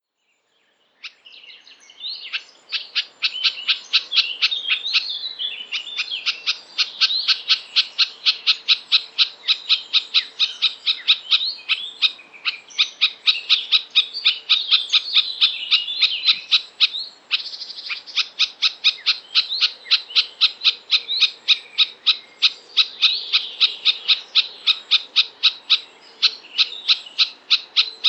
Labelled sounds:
Garden Warbler (Sylvia borin)
- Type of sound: alarm call
- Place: Eibergen, Berkelland, Gelderland, Netherlands
- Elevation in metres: 30
- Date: 2018-05-31 06:16